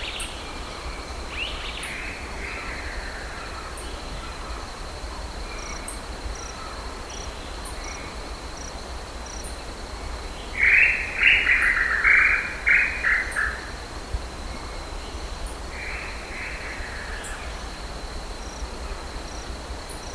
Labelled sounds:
Tataupa Tinamou (Crypturellus tataupa)
- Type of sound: song